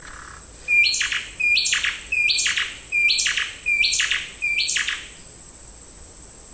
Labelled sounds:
Bay Wren (Cantorchilus nigricapillus)
- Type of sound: song
- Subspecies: odicus
- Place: Isla Escudo de Veraguas, Panama
- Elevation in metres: 2
- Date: 2011-10-05 17:20